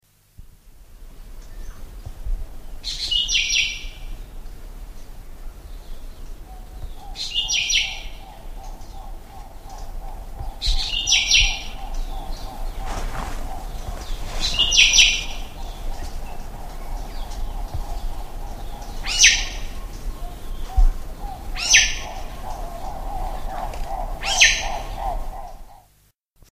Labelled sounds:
Common Square-tailed Drongo (Dicrurus ludwigii)
- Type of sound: call, song
- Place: Ndundulu, Udzungwa Mts, Iringa Region, Tanzania
- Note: First four 'notes' are what I would call the song, last four are call notes